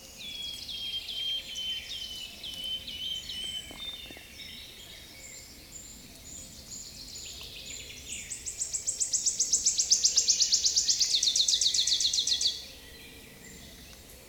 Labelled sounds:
Wood Warbler (Phylloscopus sibilatrix)